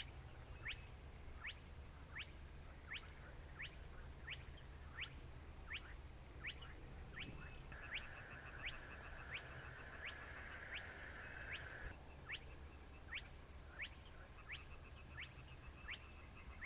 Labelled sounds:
Spotted Crake (Porzana porzana)
- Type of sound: song